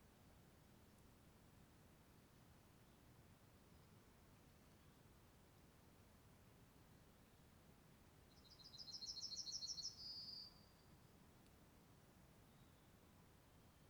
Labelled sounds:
Yellowhammer (Emberiza citrinella)
- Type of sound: song